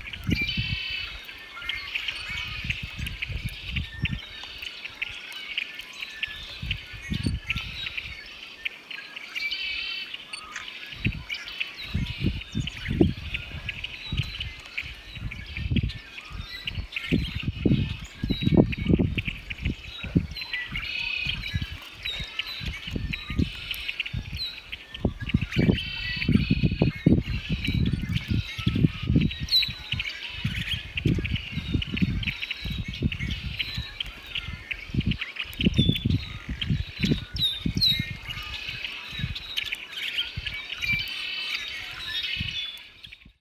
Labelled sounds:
Pine Grosbeak (Pinicola enucleator)
- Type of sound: call